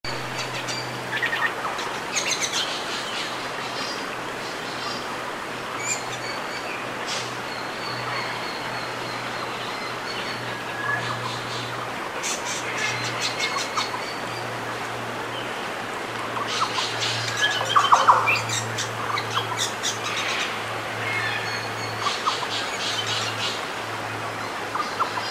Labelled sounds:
White-streaked Honeyeater (Trichodere cockerelli)
- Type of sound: song
- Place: Rossville, Cook Shire, Queensland, Australia
- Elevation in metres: 260
- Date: 2014-12-14 07:30